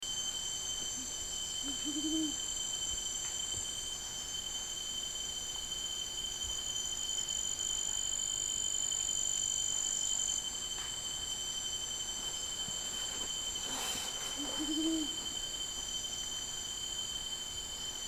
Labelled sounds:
Brown Wood Owl (Strix leptogrammica)
- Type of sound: song
- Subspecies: laotiana
- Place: Prey Srorng Community Forest, Oddar Meanchey Province, Cambodia
- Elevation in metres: 60
- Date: 2010-11-17 20:00